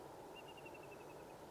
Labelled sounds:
Eurasian Whimbrel (Numenius phaeopus)
- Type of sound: nocturnal flight call
- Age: adult
- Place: Viby, Aarhus Municipality, Central Denmark Region, Denmark
- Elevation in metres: 50
- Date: 2023-05-11 01:30
- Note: Springmigrating whimbrel